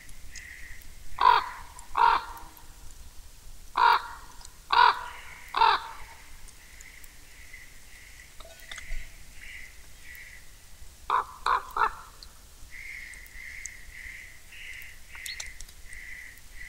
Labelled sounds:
Northern Raven (Corvus corax)
- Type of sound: call